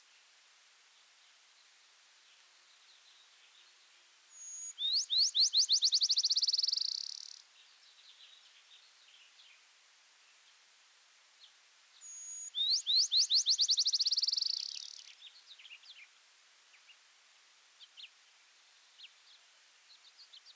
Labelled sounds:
Black-chinned Sparrow (Spizella atrogularis)
- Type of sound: song